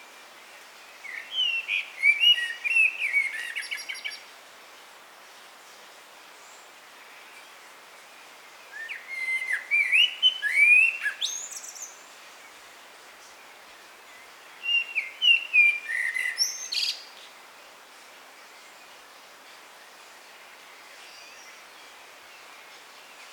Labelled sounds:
Common Blackbird (Turdus merula)
- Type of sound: song